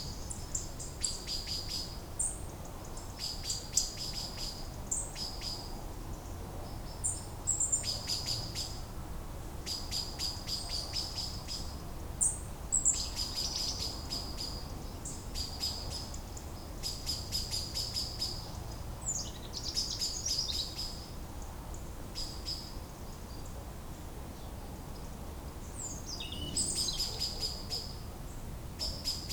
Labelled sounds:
Common Blackbird (Turdus merula)
- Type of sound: alarm call